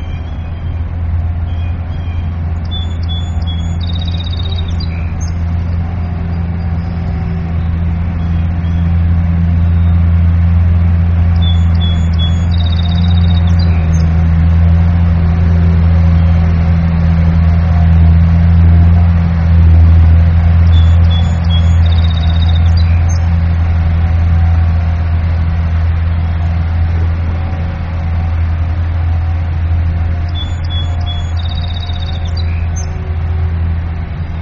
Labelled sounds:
Song Sparrow (Melospiza melodia)
- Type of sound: song